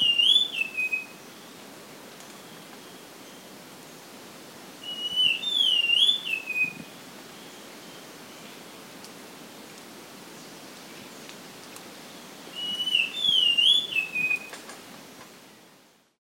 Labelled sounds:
Foothill Schiffornis (Schiffornis aenea)
- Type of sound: song